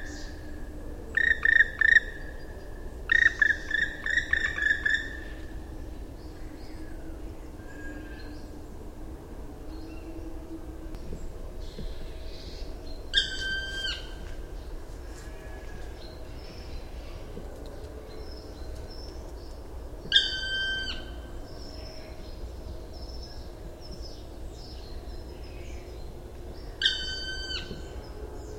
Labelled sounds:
Black Woodpecker (Dryocopus martius)